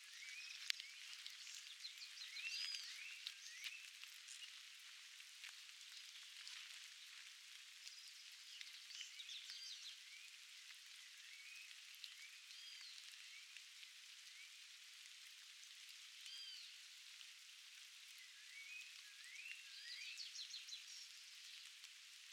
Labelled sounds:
Great Kiskadee (Pitangus sulphuratus)
- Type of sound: call